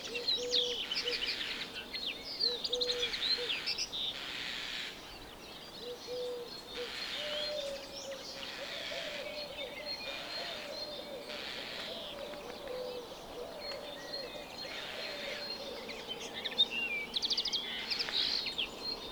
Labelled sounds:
Common Linnet (Linaria cannabina)
- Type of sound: song
- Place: Gedser, Danmarksgade, Denmark
- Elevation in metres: 8
- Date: 2017-05-21 06:11